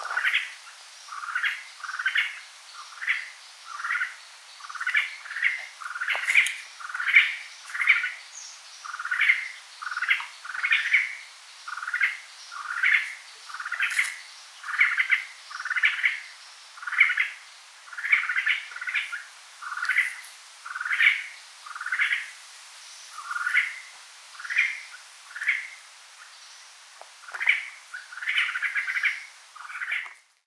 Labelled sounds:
Collared Babbler (Gampsorhynchus torquatus)
- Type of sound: call
- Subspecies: torquatus
- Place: Tambon Mae Ai, Amphoe Mae Ai, Chang Wat Chiang Mai, Thailand
- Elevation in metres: 1400
- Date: 2021-12-25 09:30